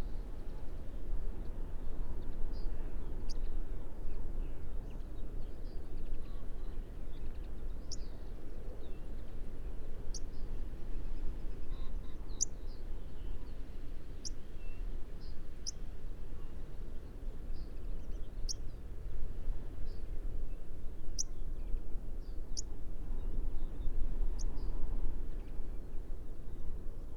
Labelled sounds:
Corn Bunting (Emberiza calandra)
- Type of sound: call